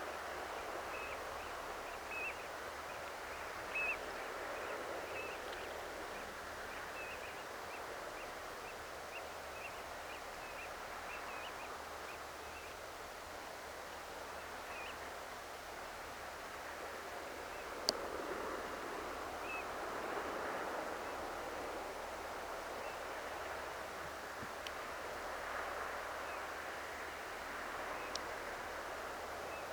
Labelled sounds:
Common Ringed Plover (Charadrius hiaticula)
- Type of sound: nocturnal flight call